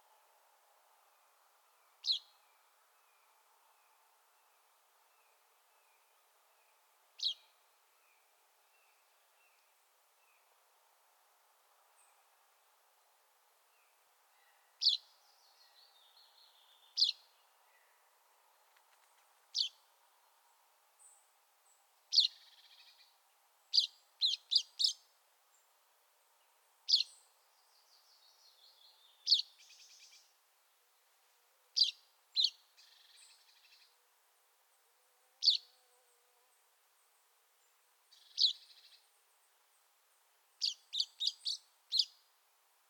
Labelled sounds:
Common Chaffinch (Fringilla coelebs)
- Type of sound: call